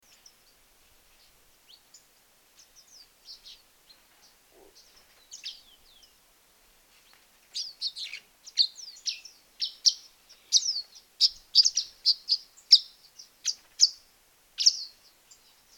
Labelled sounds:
Blue-and-white Swallow (Pygochelidon cyanoleuca)
- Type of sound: song
- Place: Parna Caparaó, Alto Caparaó, Minas Gerais, Brazil
- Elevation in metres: 1865
- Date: 2013-08-02 12:00
- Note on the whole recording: A flock singing on the roof of the Macieira accomodation